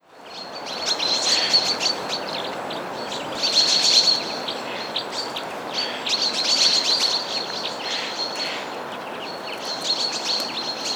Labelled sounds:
Common Chaffinch (Fringilla coelebs)
- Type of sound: alarm call
- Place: Viikki-Vanhankaupunginlahti, Helsinki, Uusimaa, Finland
- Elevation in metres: 0
- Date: 2022-10-07 10:10
- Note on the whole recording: A flock of Chaffinches alarming, probably because of a Sparrowhawk